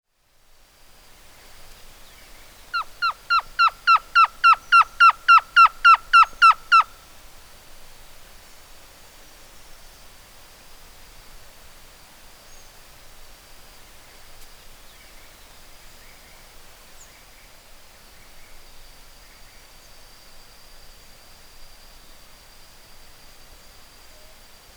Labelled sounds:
Surucua Trogon (Trogon surrucura)
- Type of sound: song
- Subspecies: aurantius
- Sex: male, uncertain
- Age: adult
- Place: Road to Remanso, Lençóis, Chapada Diamantina, BA, Brazil
- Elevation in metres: 480
- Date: 2020-08-25 08:50